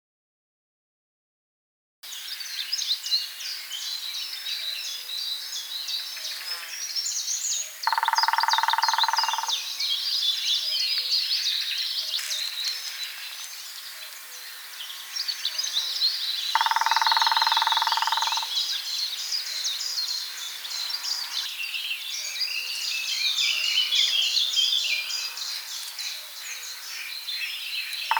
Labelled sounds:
Grey-headed Woodpecker (Picus canus)
- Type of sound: drumming
- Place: W-Damm Neue Ammer, Ammersee S-Ende, Weilheim-Schongau (near Pähl), Oberbayern, Bayern, Germany
- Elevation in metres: 550
- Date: 2014-05-01 12:00
- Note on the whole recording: This Woodpecker was very active this day and in an area with big old trees often heard this spring. Intervalls are not shortened (same bird as in XC307321)